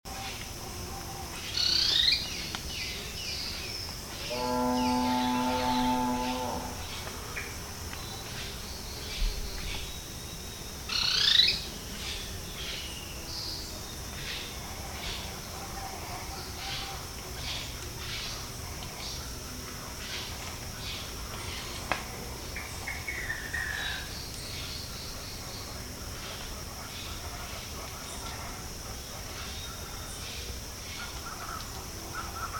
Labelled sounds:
Black-tailed Myiobius (Myiobius atricaudus)
- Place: Vereda Los Bohíos, Hacienda Tintiná, Cuenca río Tapias, Guadual y borde de cañada, Colombia
- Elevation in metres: 830
- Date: 2002-03-02